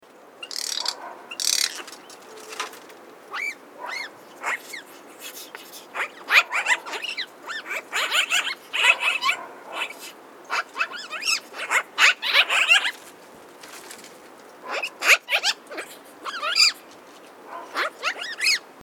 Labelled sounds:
Black-billed Magpie (Pica hudsonia)
- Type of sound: song
- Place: Lake City, Hinsdale Co., Colorado, United States
- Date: 2007-10-07 12:00
- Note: Rarely heard whisper song. Dogs in the background